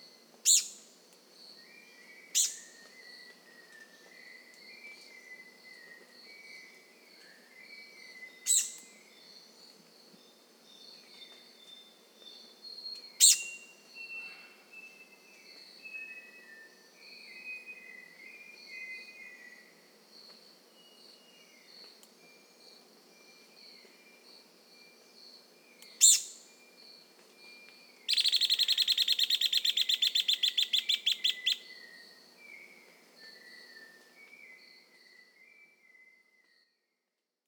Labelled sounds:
Chestnut-belted Gnateater (Conopophaga aurita)
- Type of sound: song
- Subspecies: pallida
- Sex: male
- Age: adult
- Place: Parauapebas, Pará, Brazil
- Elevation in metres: 320
- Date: 2022-06-25 7:57